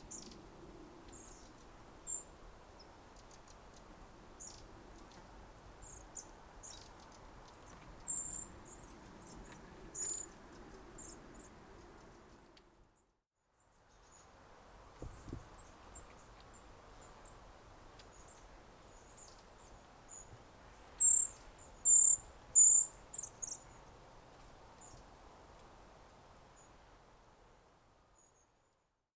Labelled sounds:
Eurasian Treecreeper (Certhia familiaris)
- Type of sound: call